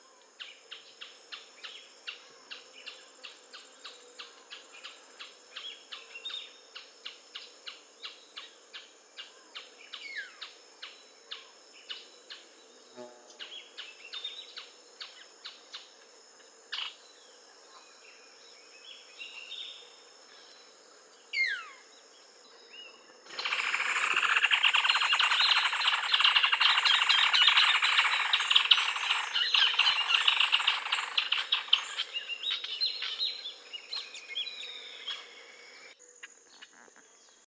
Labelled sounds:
Plain Softtail (Thripophaga fusciceps)